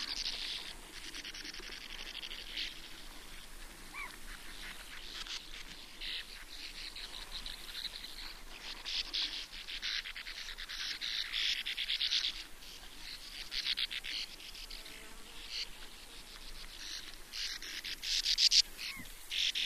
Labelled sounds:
Sand Martin (Riparia riparia)
- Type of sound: call